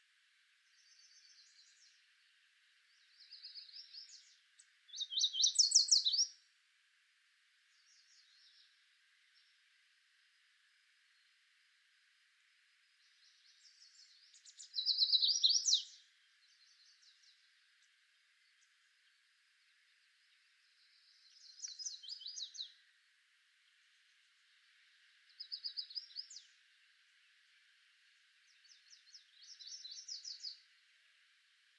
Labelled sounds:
American Yellow Warbler (Setophaga aestiva)